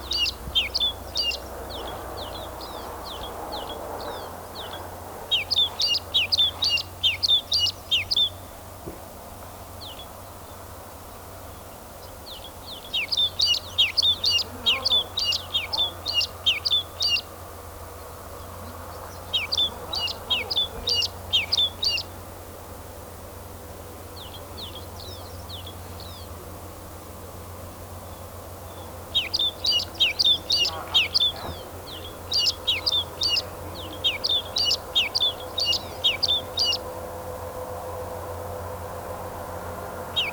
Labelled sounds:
Tibetan Snowfinch (Montifringilla henrici)
- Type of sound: song